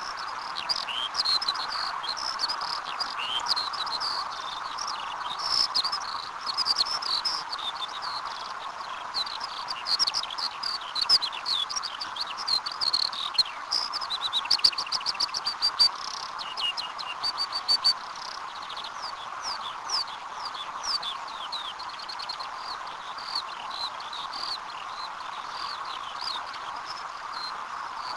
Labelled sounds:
Eurasian Skylark (Alauda arvensis)
- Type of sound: song